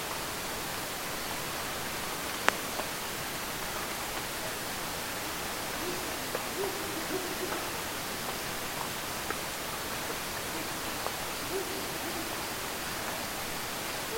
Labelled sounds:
African Wood Owl (Strix woodfordii)
- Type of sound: call